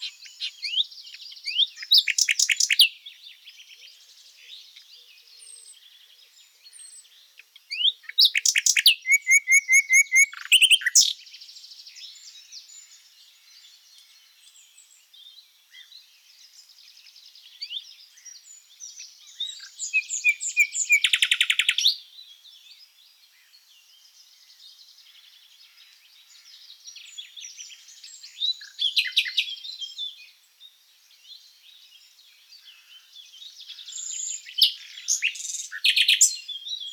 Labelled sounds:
Common Nightingale (Luscinia megarhynchos)
- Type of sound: song